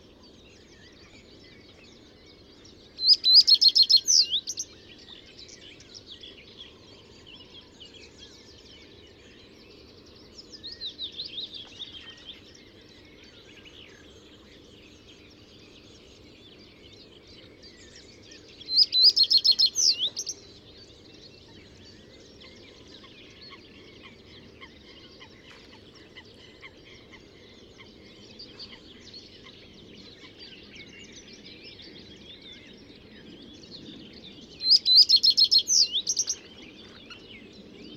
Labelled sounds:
Common Reed Bunting (Emberiza schoeniclus)
- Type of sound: song